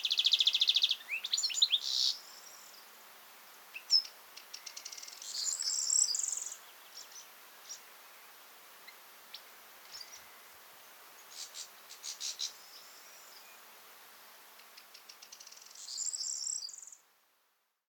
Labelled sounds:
European Goldfinch (Carduelis carduelis)
- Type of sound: song